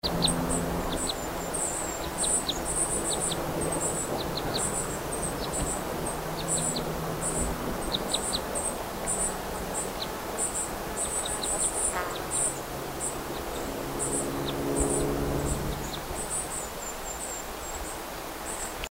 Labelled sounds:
Red Crossbill (Loxia curvirostra)
- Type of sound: flight call
- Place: Appalachian Trail, near New Found Gap, Sevier, Tennessee, United States
- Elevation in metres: 1700
- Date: 2013-06-23 10:00
- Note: Several seen here in flight over the trail